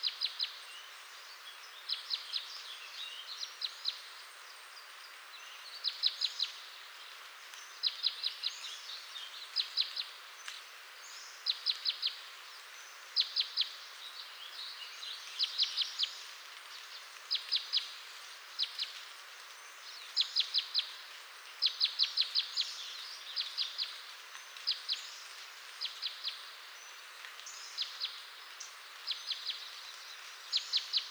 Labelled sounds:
Red Crossbill (Loxia curvirostra)
- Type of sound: call